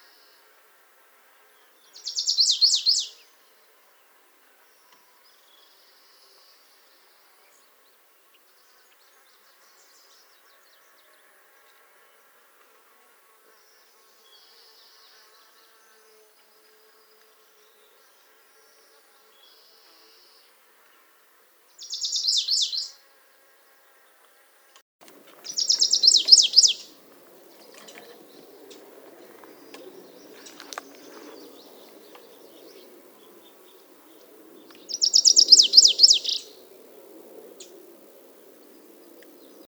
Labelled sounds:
Lazuli Bunting (Passerina amoena)
- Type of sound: song